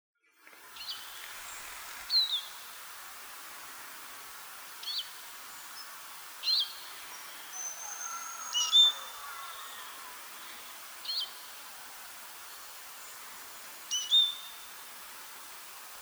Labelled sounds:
Eurasian Siskin (Spinus spinus)
- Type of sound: aberrant
- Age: adult
- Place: Gilze, Gilze en Rijen, North Brabant, Netherlands
- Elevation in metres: 20
- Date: 2021-12-04 12:30
- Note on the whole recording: 1 bird was singing in the top of a high pine tree